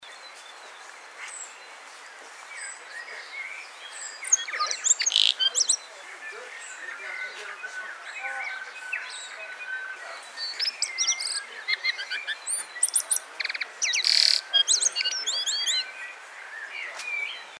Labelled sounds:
Tui (Prosthemadera novaeseelandiae)
- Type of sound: song
- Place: Trail to Monro Beach, New Zealand
- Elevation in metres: 30
- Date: 2014-11-20 11:30
- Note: Natural elaborate song from a bird perched about 7m up in tree beside parking lot by native podocarp forest